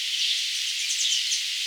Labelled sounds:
Beautiful Nuthatch (Sitta formosa)
- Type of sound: call
- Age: adult
- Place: Below Bompu Camp Eaglenest WLS, India
- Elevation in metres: 1300
- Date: 2024-02-20 14:30